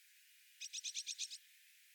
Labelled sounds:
Eurasian Blue Tit (Cyanistes caeruleus)
- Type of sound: call
- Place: Charchilla, Jura, Bourgogne-Franche-Comté, France
- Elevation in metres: 600
- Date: 2020-11-22 10:30